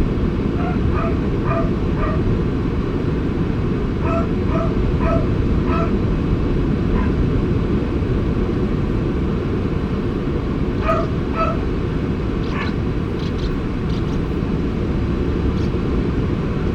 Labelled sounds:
Sand Martin (Riparia riparia)